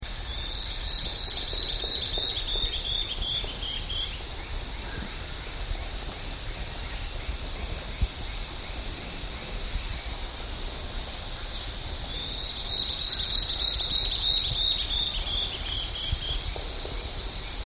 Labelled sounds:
Spotted Antbird (Hylophylax naevioides)
- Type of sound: song
- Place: Pipeline Road, Colon, Panama
- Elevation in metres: 100
- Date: 2007-07-24 9:00